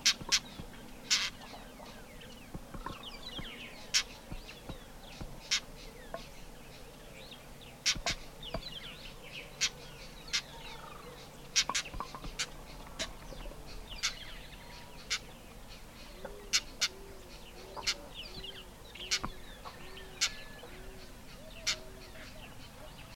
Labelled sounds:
Pied Wheatear (Oenanthe pleschanka)
- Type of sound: call